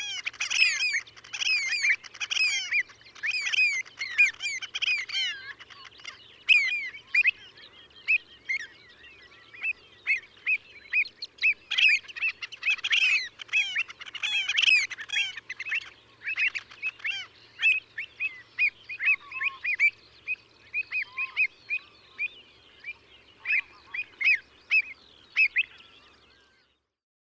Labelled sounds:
Pied Avocet (Recurvirostra avosetta)
- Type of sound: call